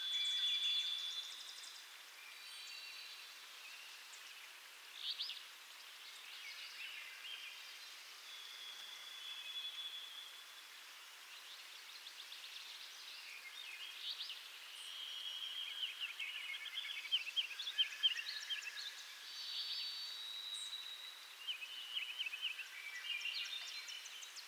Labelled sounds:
Ruby-crowned Kinglet (Corthylio calendula)
- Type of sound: song